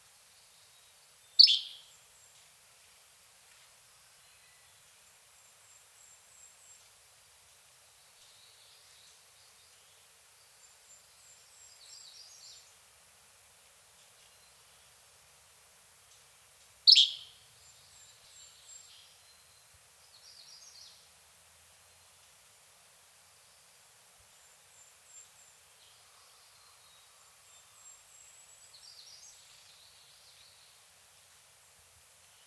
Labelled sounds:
Yellow-bellied Flycatcher (Empidonax flaviventris)
- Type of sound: call